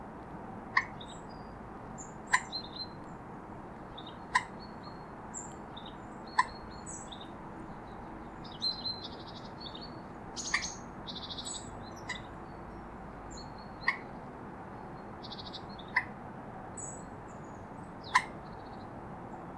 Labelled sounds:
Common Moorhen (Gallinula chloropus)
- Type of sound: call
- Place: Dahme-Spreewald (near Königs Wusterhausen), Brandenburg, Germany
- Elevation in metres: 40
- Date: 2020-10-12 07:35